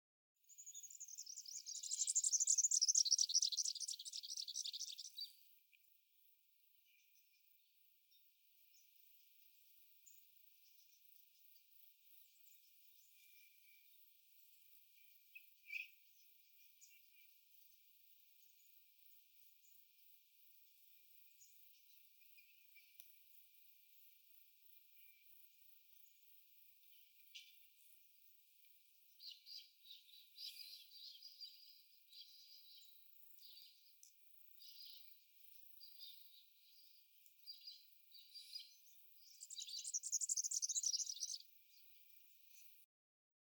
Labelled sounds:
Splendid Fairywren (Malurus splendens)
- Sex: female, male
- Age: adult
- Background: Galah (Eolophus roseicapilla)
- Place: Ocean Beach Caravan Park, Shire of Denmark, Western Australia, Australia
- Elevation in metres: 0
- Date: 2020-12-05 19:00
- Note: Male and female calling. Recording not modified significantly, apart from some removal of background noise (wind etc.)